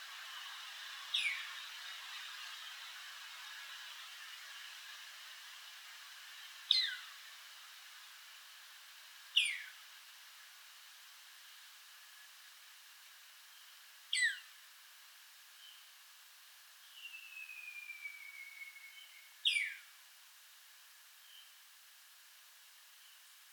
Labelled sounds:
Buff-throated Woodcreeper (Xiphorhynchus guttatus)